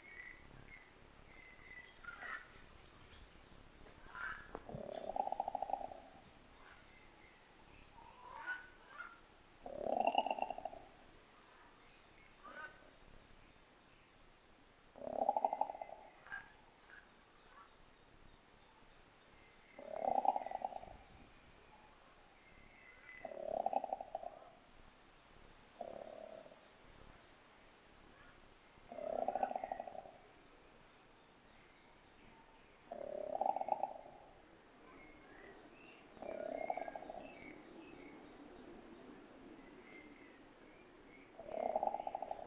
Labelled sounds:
Green Ibis (Mesembrinibis cayennensis)
- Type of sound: call